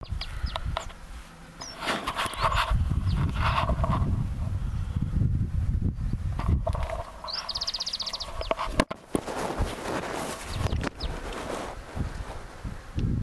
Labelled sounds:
Malachite Sunbird (Nectarinia famosa)
- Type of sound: call
- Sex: male
- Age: adult
- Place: Leeuberg Wes, Ferreira, Free State, South Africa
- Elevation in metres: 1500
- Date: 2021-08-08 09:00